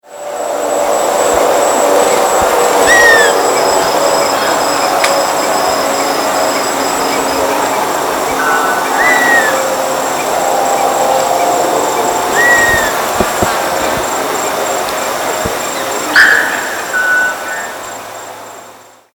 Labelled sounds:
Swainson's Flycatcher (Myiarchus swainsoni)
- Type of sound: call
- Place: La Escalera, Sierra de Lema, Bolívar, Venezuela
- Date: 2010-11-30